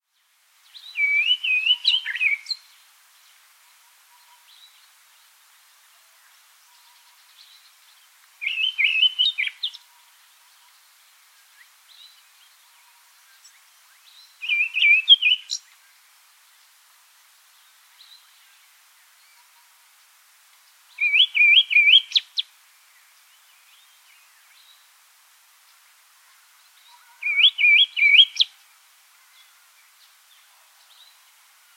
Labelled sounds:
Olive Thrush (Turdus olivaceus)
- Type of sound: song
- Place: Shaw Park, Bathurst District, Eastern Cape, South Africa
- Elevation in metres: 70
- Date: 2018-08-25 08:42
- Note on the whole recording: Calling from a tree canopy in valley thicket